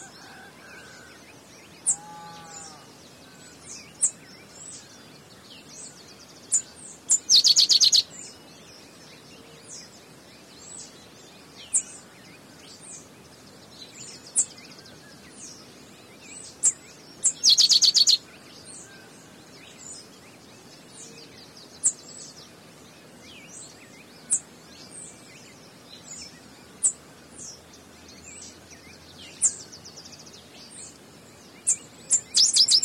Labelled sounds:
Pale-headed Brushfinch (Atlapetes pallidiceps)
- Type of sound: subsong